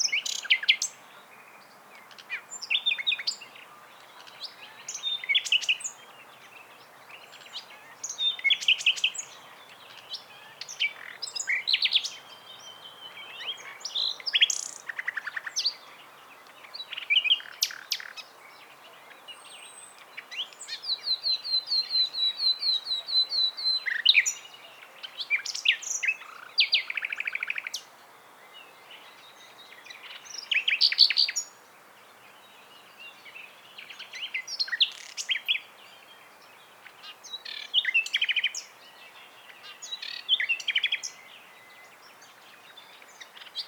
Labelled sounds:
Common Nightingale (Luscinia megarhynchos)
- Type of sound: song